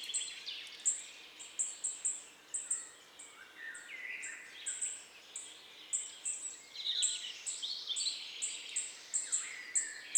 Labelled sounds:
Hawfinch (Coccothraustes coccothraustes)
- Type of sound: call